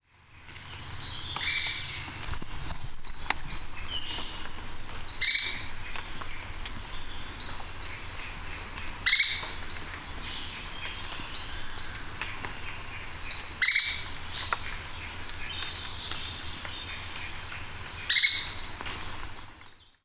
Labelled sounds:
Striped Treehunter (Thripadectes holostictus)
- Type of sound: call
- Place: Napo: 'Cabañas San Isidro', 1-2 km SW Cosanga, Ecuador
- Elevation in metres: 2100
- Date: 2024-03-10 07:27